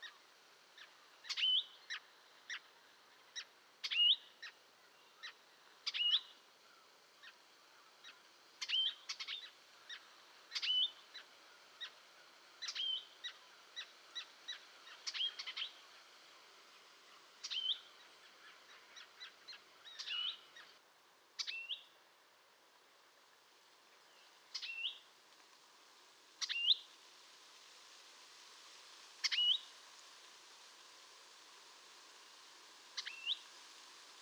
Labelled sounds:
Icterine Warbler (Hippolais icterina)
- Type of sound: call